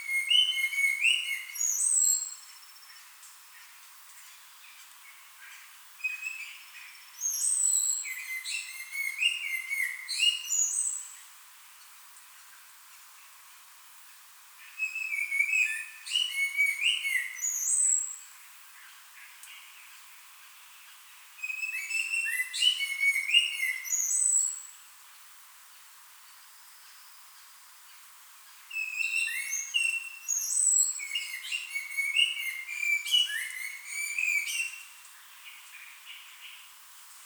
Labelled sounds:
Orange Ground Thrush (Geokichla gurneyi)
- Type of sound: song